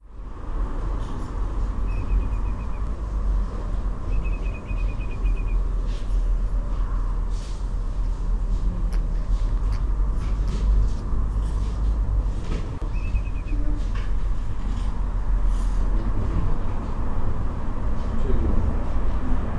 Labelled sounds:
Eurasian Whimbrel (Numenius phaeopus)
- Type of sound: call, nocturnal flight call
- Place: Great Britain (near Biggleswade), Central Bedfordshire, England, United Kingdom
- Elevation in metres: 30
- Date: 2019-08-24 02:00
- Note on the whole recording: Intervals shortened between calls to take out banging of doors!